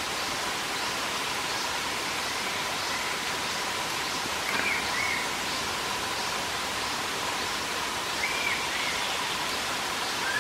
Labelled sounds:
Crested Serpent Eagle (Spilornis cheela)
- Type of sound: call